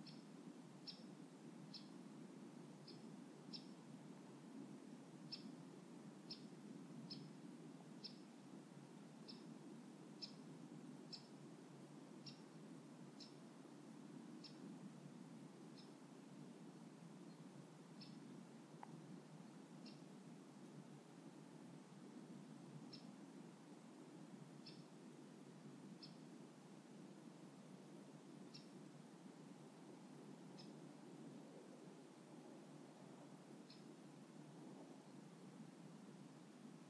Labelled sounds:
Great Spotted Woodpecker (Dendrocopos major)
- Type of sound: alarm call